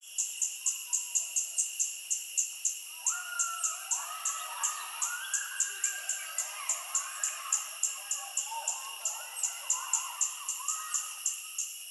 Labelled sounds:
Pale-billed Flowerpecker (Dicaeum erythrorhynchos)
- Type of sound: call
- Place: Coimbatore, Tamil Nadu, India
- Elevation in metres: 750
- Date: 2019-07-28 17:30
- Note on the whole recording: Bird flew into the canopy calling. recorded as a .mov videoa and converted into mp3